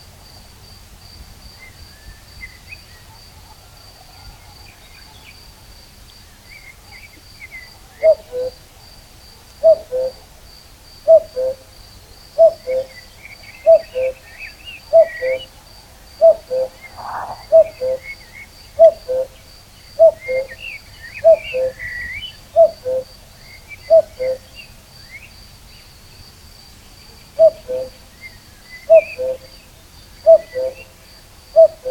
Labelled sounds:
Common Cuckoo (Cuculus canorus)
- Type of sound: song